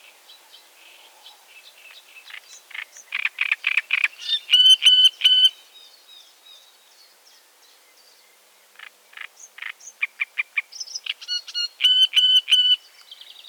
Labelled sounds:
Great Reed Warbler (Acrocephalus arundinaceus)
- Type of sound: song
- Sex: male
- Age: adult
- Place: Germersheim (near Lingenfeld), Karlsruhe, Rheinland-Pfalz, Germany
- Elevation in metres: 100
- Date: 1995-05-28 20:30
- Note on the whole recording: Sony TCD-D7 + ST-3050 + 57cm-parabola; bird was in reed at water's edge; wav: 48kHz, 16bit; mp3: 320kBps; Filter: HP 500Hz 24dB